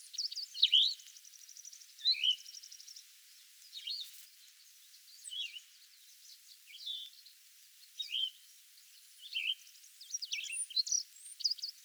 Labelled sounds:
Cassin's Vireo (Vireo cassinii)
- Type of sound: song